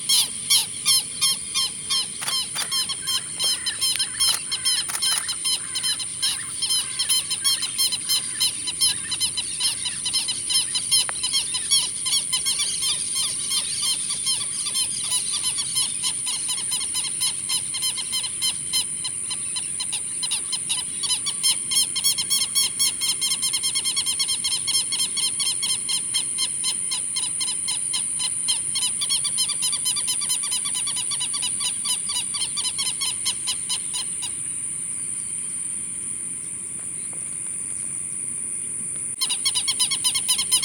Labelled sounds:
Southern Lapwing (Vanellus chilensis)
- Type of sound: call
- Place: El Castaño, Mapastepec, Chiapas, Mexico
- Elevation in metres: 10
- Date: 2018-10-25 10:30